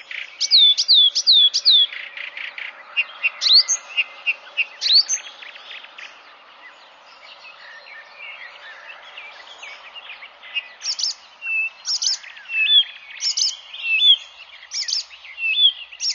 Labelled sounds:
Blyth's Reed Warbler (Acrocephalus dumetorum)